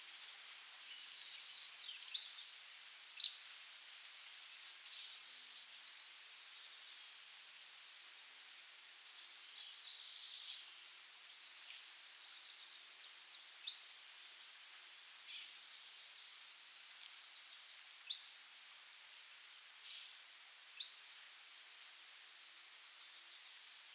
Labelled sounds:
Cordilleran Flycatcher (Empidonax occidentalis)
- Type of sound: call, song
- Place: Longmont, Boulder County, Colorado, United States
- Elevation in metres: 1600
- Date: 2018-06-13 12:11
- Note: A Cordilleran Flycatcher at the Crane Hollow Crossing bridge, near Hygiene. This recording starts with a three-note element that is often described as the song. Other vocalizations ("position note," simple contact call) also seem to be in this cut